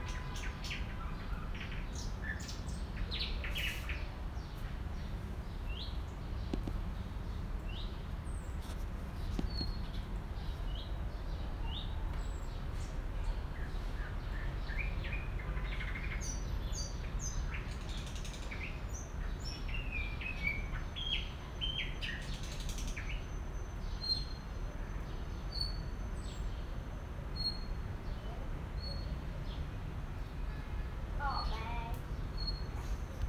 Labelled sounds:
Thrush Nightingale (Luscinia luscinia)